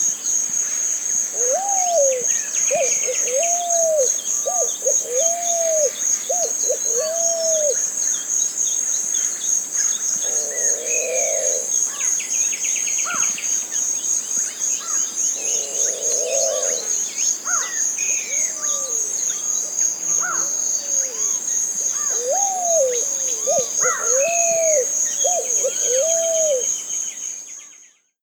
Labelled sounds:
Pale-vented Pigeon (Patagioenas cayennensis)
- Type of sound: song
- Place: Reserva Natural Palmarí, Rio Javarí, AM, Brazil
- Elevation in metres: 80
- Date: 2018-10-01 17:00